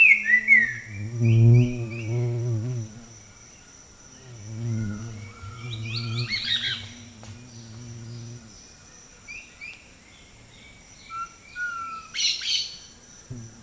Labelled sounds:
Lawrence's Thrush (Turdus lawrencii)